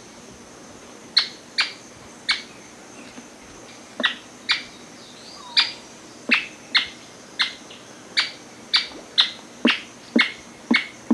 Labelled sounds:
Straight-billed Woodcreeper (Dendroplex picus)
- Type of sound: call